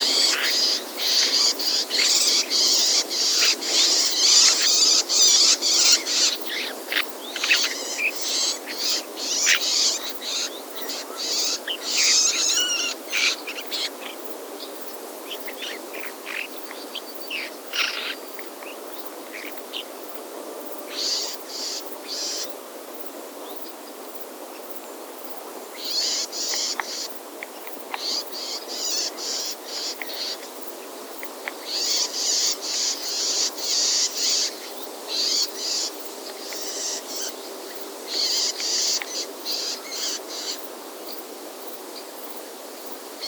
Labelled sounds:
Red-backed Shrike (Lanius collurio)
- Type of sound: begging call
- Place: Augsburg, Schiessplatzheide a, Germany
- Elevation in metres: 500
- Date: 2011-07-28 10:00
- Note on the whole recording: at a little heath in mixed forest --apart from the cries of juvenile red-backed shrikes of the recording the rest seems to be a male subsong. - see same birds now better filtered are XC164225, XC164226